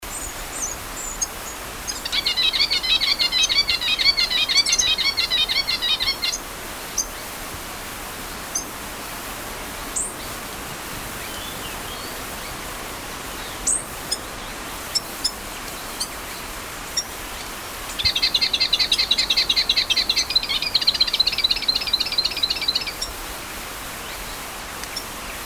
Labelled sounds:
Scarlet-bellied Mountain Tanager (Anisognathus igniventris)
- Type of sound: song
- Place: Colombia Reserva Iguaque (SFF), Villa de Leyva, Boyaca, Colombia
- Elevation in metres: 2850
- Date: 2002-06-26 06:30